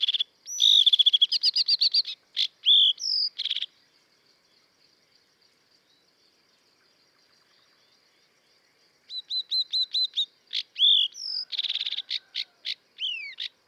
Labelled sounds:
Littoral Rock Thrush (Monticola imerina)
- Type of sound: song